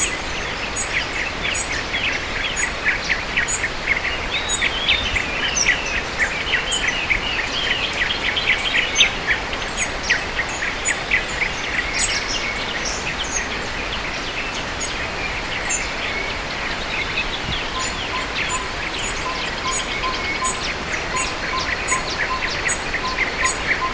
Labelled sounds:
African Dusky Flycatcher (Muscicapa adusta)
- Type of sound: call